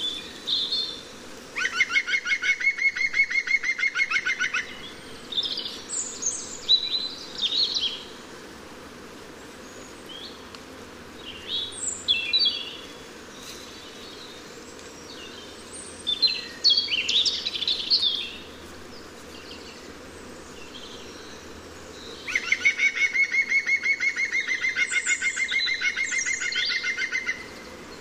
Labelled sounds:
Iberian Green Woodpecker (Picus sharpei)
- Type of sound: song